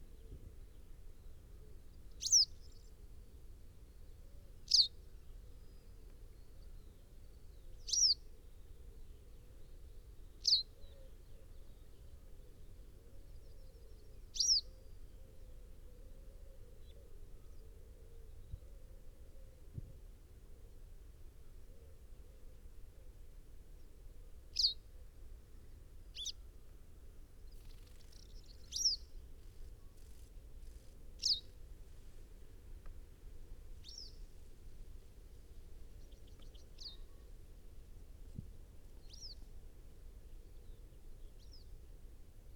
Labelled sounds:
Western Yellow Wagtail (Motacilla flava)
- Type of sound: call